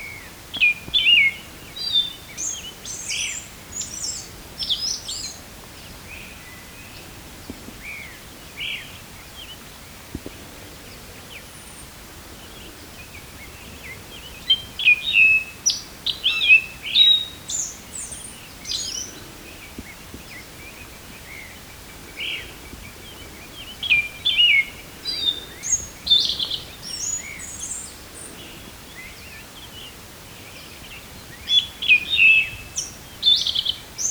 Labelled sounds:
Andean Slaty Thrush (Turdus nigriceps)
- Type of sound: song